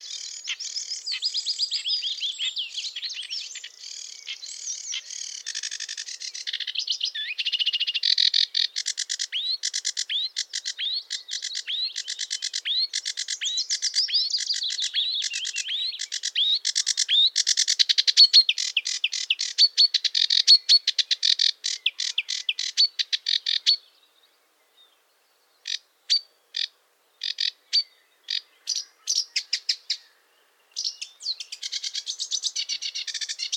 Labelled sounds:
Sedge Warbler (Acrocephalus schoenobaenus)
- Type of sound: song
- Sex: male
- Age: adult
- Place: Ireland, Cork, County Cork
- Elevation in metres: 200
- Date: 2020-05-03 15:00